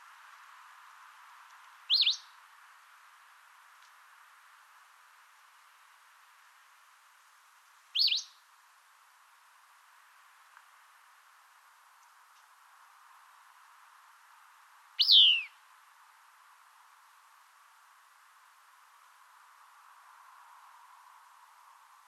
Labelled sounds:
Caribbean Elaenia (Elaenia martinica)
- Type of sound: call
- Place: Guánica State Forest, Guánica, Puerto Rico
- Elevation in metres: 190
- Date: 2016-03-12 16:00